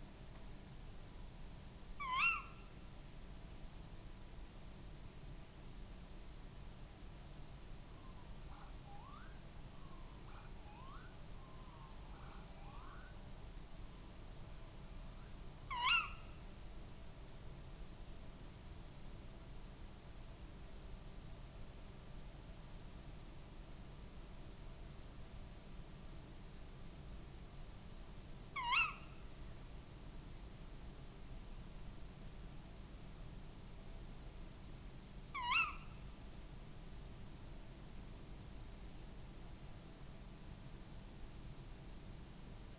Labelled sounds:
Tawny Owl (Strix aluco)